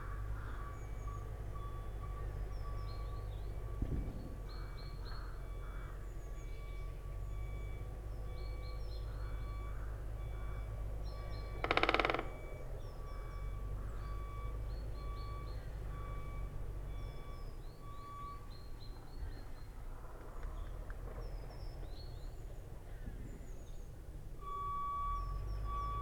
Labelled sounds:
Great Spotted Woodpecker (Dendrocopos major)
- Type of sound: drumming